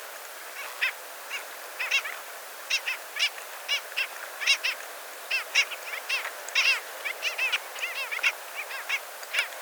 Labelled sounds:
Black Skimmer (Rynchops niger)
- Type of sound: alarm call, call, flight call
- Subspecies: niger
- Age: adult
- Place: El Islote, Mexico
- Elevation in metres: 0
- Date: 2020-06-05 07:00